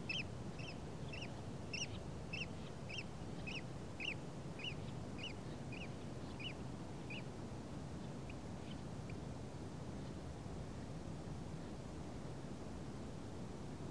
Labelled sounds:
Eurasian Oystercatcher (Haematopus ostralegus)
- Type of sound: nocturnal flight call